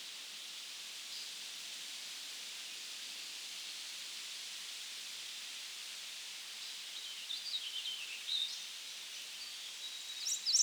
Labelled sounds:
Prothonotary Warbler (Protonotaria citrea)
- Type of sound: song